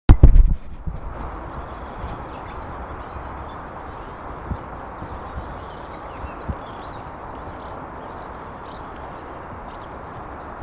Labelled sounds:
Great Tit (Parus major)
- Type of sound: begging call
- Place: parque del alamillo, sevilla, andalucía, Spain
- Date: 2014-05-18